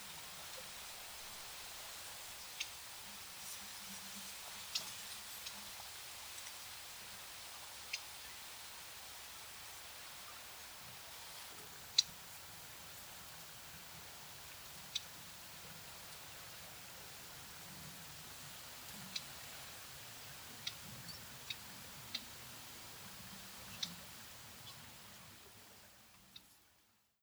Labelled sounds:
Moustached Warbler (Acrocephalus melanopogon)
- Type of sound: call